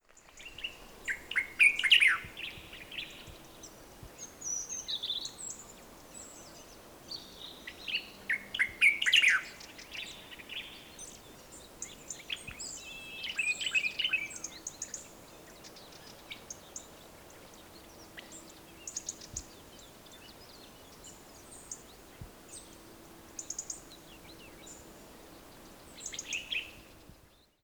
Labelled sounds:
Common Bulbul (Pycnonotus barbatus)
- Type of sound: song
- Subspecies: barbatus
- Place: Ghardimaou, Jendouba, Tunisia
- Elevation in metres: 340
- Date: 2015-11-14 08:50